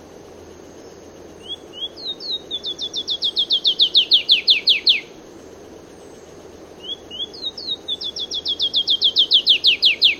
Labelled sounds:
Buff-rumped Warbler (Myiothlypis fulvicauda)